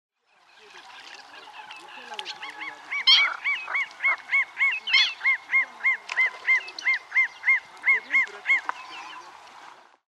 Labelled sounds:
Black-winged Stilt (Himantopus himantopus)